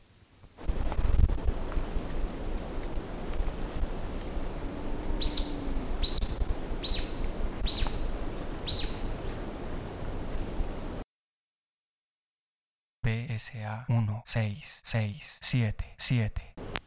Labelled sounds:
Rufous-breasted Flycatcher (Leptopogon rufipectus)
- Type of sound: song
- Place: Huila, San Agustín, Reserva Los Yalcones, Cerca a la casa de la Reserva, Colombia
- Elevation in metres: 2500
- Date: 2004-08-18 7:39